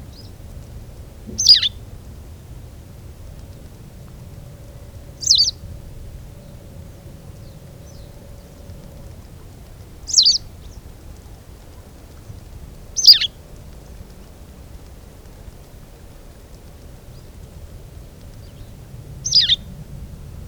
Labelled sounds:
White Wagtail (Motacilla alba)
- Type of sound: call